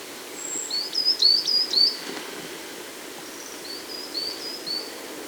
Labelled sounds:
Eurasian Treecreeper (Certhia familiaris)
- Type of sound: alarm call
- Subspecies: corsa
- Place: Quenza, Corse-du-Sud, Corse, France
- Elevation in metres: 1200
- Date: 2019-04-06 07:00